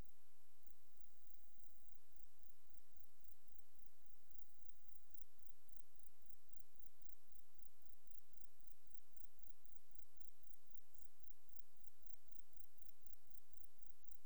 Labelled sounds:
Grey Bush-Cricket (Platycleis albopunctata)
- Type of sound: calling song